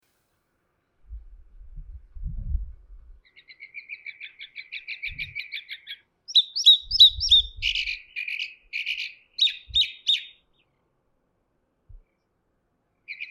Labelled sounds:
Patagonian Mockingbird (Mimus patagonicus)
- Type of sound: imitation, song
- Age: adult
- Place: Puerto Madryn, Biedma, Chubut, Argentina
- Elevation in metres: 10
- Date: 2020-04-24 13:00
- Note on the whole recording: At 00:31 and 00:59, the Patagonian Mockingbird imitates a Chiguanco Thrush